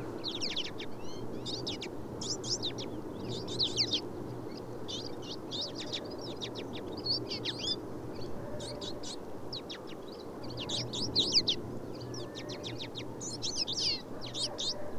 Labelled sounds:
Twite (Linaria flavirostris)
- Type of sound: song